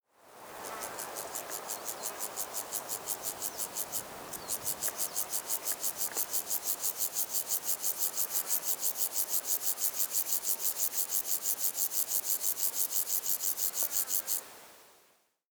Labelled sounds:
Heath Grasshopper (Chorthippus vagans)
- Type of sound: calling song
- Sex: male
- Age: adult
- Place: Monton de Trigo, Segovia, Castilla y León, Spain
- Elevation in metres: 2000
- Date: 2017-07-14 14:15
- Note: Temperature unknown. High-pass filtered. dr100 mkIII + me66